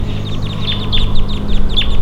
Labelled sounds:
Red Crossbill (Loxia curvirostra)
- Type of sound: flight call
- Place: Bluff Lake, San Bernardino Mountains, San Bernardino County, California, United States
- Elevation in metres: 2300
- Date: 2013-07-20 09:44
- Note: Type 2 red crossbills. Flight calls of several birds in flight. Trees in the area: lodgepole pine, white fir, Jeffrey Pine. Recorded with a Marantz PMD670 equipped with a Sennheiser ME67 shotgun microphone